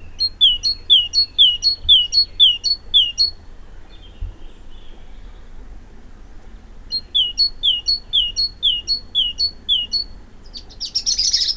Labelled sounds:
Great Tit (Parus major)
- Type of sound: song